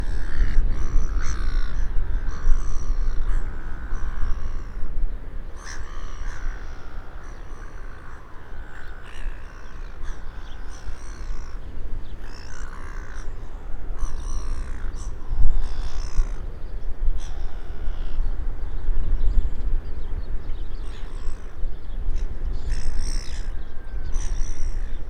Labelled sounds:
Black-headed Gull (Chroicocephalus ridibundus)
- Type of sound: call, flight call
- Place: Amble, Northumberland, England, United Kingdom
- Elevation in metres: 0
- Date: 2016-11-14 07:42
- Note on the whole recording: Black-headed gull calls ... not filtered ... parabolic ... background noise